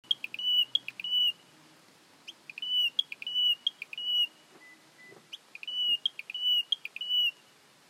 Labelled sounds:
Taiwan Bush Warbler (Locustella alishanensis)
- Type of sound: song
- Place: Nan'ao Township, Yilan County, Taiwan Province, Taiwan
- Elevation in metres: 1900
- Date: 2018-08-04 15:00